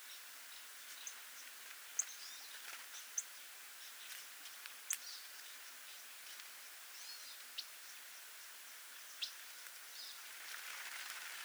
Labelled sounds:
Dark-eyed Junco (Junco hyemalis)